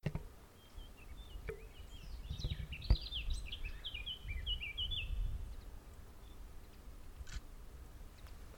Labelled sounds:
Eurasian Blackcap (Sylvia atricapilla)
- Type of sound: song
- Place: Anguiano (near San Millán de la Cogolla), La Rioja, La Rioja, Spain
- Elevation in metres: 750
- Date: 2022-04-10 10:00